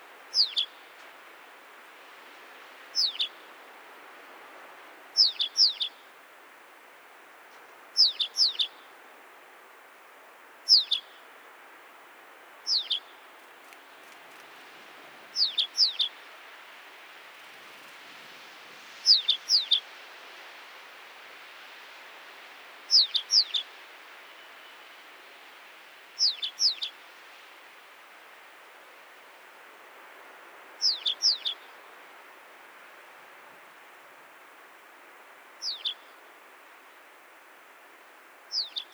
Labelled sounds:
New Zealand Pipit (Anthus novaeseelandiae)
- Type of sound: song